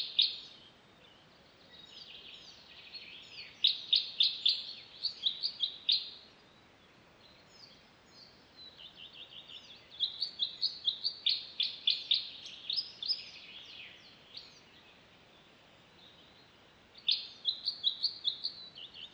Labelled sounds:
Red Crossbill (Loxia curvirostra)